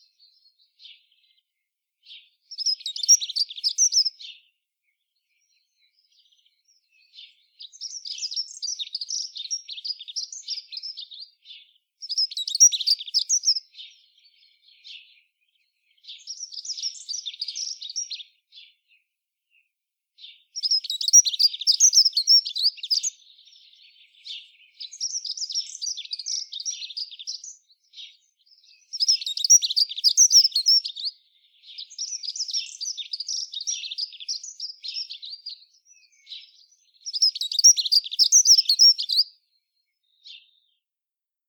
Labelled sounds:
Dunnock (Prunella modularis)
- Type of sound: song